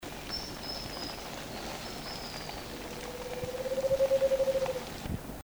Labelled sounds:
Scaled Antpitta (Grallaria guatimalensis)
- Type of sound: song
- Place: Reserva Tundo, Sozoranga, Loja, Ecuador
- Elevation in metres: 1700
- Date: 1998-04-25